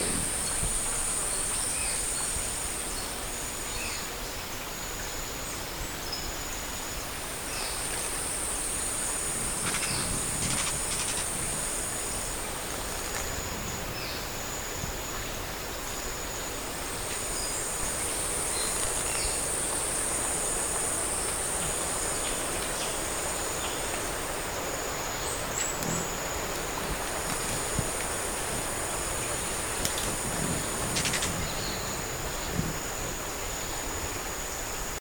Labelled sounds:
Long-tailed Woodnymph (Thalurania watertonii)
- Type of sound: wing sounds